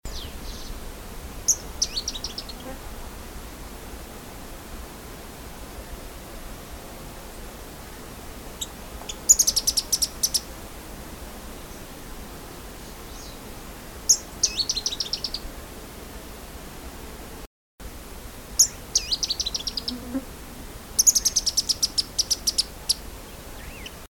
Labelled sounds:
White-bellied Tyrannulet (Serpophaga munda)
- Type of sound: call
- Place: Tucumán: Talapazo road, Argentina
- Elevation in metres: 1835
- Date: 2019-11-05 08:55